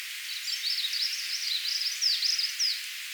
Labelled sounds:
Two-barred Warbler (Phylloscopus plumbeitarsus)
- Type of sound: song
- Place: Baikal Ringing Station, Tankhoy, Irkutsk, Russian Federation
- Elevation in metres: 440
- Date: 2018-06-06 11:03